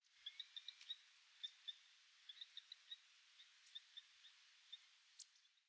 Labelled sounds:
Quailfinch (Ortygospiza atricollis)
- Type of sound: flight call
- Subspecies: atricollis
- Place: Simal, Fatick, Senegal
- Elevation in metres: 10
- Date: 2015-05-02 07:30
- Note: Single bird (part of a flock of nine) calling on take-off